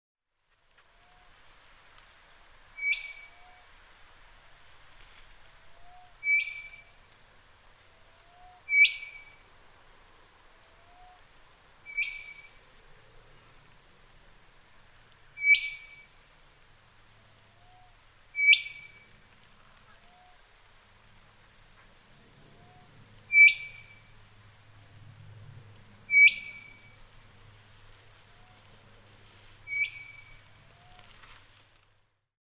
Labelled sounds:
Lafresnaye's Vanga (Xenopirostris xenopirostris)
- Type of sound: song
- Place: La Table, Toliara, Madagascar
- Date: 2012-10-17 17:30